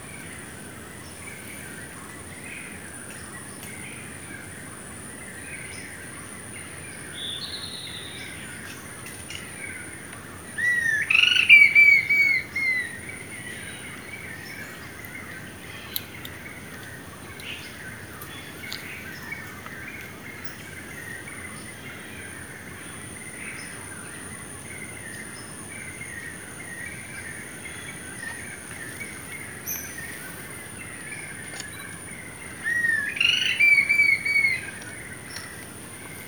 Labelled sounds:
Dusky-tailed Flatbill (Ramphotrigon fuscicauda)
- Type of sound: song